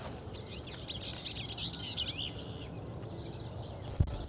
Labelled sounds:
Bell's Vireo (Vireo bellii)
- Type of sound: song
- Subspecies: bellii
- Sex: male
- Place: 4 (near Mansfield), Red River Parish, Louisiana, United States
- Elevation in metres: 40
- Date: 2015-06-29 06:57
- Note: Fol xc277067. Very short